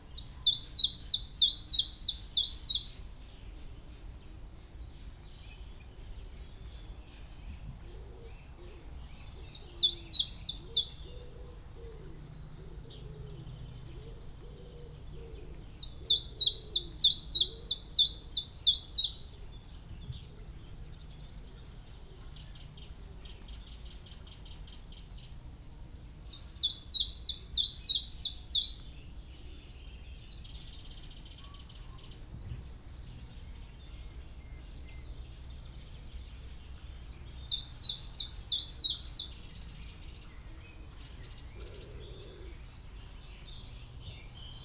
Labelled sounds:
Common Chiffchaff (Phylloscopus collybita)
- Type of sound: song